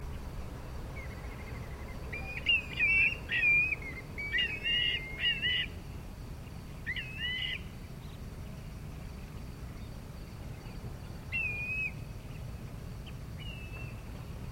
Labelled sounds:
Grey Plover (Pluvialis squatarola)
- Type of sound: call
- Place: Walvis Bay, Erongo Region, Namibia
- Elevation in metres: 0
- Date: 2016-10-20 02:00